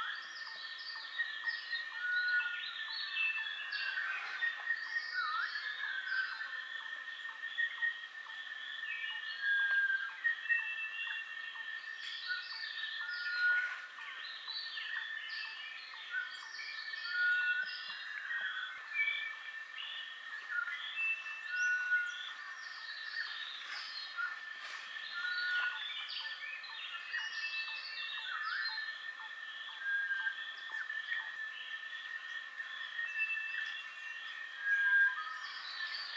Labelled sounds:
Brown Illadopsis (Illadopsis fulvescens)
- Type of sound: song